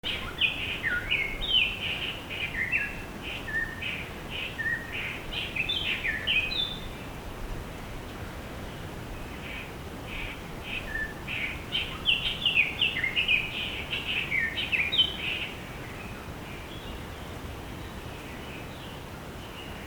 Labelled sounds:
Northern Marquesan Reed Warbler (Acrocephalus percernis)
- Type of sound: song
- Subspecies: percernis
- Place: Haaotupa Bay, Nukuhiva, Marquesas Is., French Polynesia, France
- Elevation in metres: 100
- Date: 2011-02-07 13:00